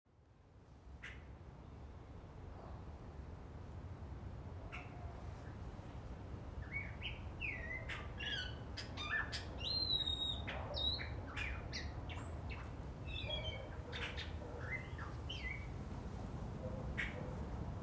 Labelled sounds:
Blue Mockingbird (Melanotis caerulescens)
- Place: Guadalajara, Guadalajara, Jalisco, Mexico
- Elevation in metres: 1600
- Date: 2023-03-15 18:30